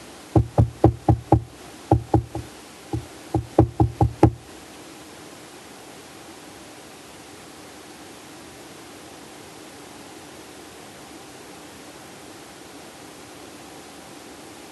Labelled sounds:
Black Woodpecker (Dryocopus martius)
- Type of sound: drumming